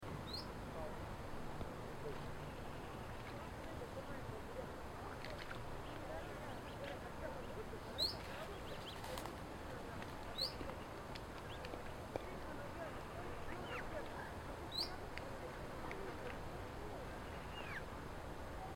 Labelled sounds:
Willow Warbler (Phylloscopus trochilus)
- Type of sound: call
- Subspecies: trochilus
- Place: Walthamstow Reservoirs, London, United Kingdom
- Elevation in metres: 10
- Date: 2018-09-02 12:30
- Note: A bird calling from beside a lake